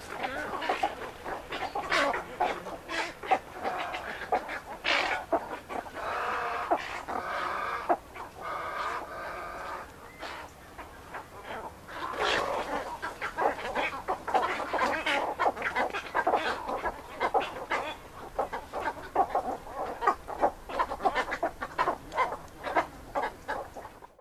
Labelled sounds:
Western Cattle Egret (Bubulcus ibis)
- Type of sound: call